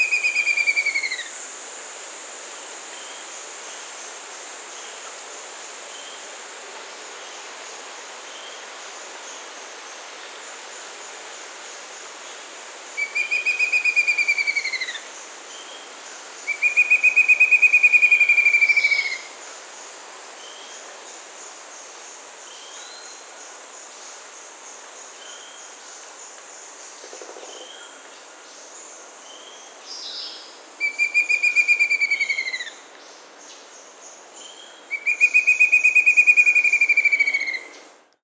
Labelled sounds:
Spot-crowned Antvireo (Dysithamnus puncticeps)
- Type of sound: song